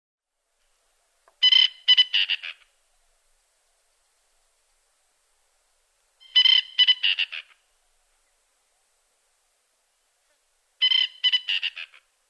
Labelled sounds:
White-throated Francolin (Campocolinus albogularis)
- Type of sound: song
- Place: Mole National Park, Ghana
- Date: 2022-03-16 18:00